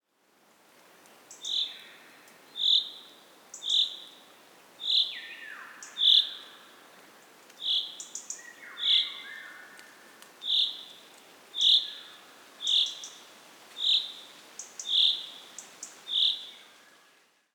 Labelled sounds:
Common Chaffinch (Fringilla coelebs)
- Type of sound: call
- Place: Białowieża Forest (near Stare Masiewo), Hajnówka County, Podlaskie Voivodeship, Poland
- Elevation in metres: 170
- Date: 2021-07-24 13:28